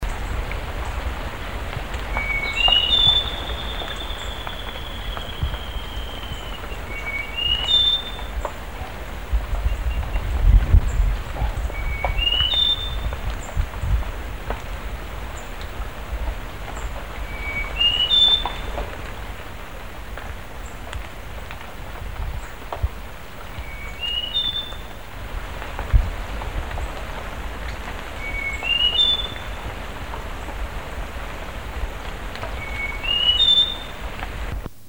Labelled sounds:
Slaty-backed Nightingale-Thrush (Catharus fuscater)
- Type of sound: song
- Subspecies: sanctaemartae
- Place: San Lorenzo (La Antena), PNN Sierra Nevada de Santa Marta, Vereda San Lorenzo, Mpio San Lorenzo, Magdalena, Colombia
- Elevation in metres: 2600
- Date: 2000-11-02